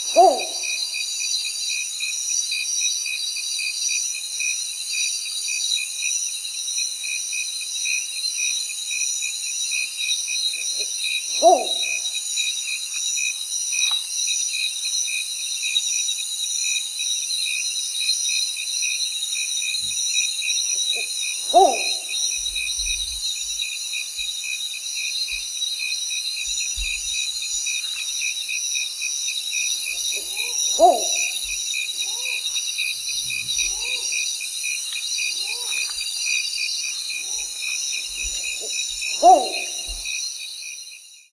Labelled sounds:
Black-banded Owl (Strix huhula)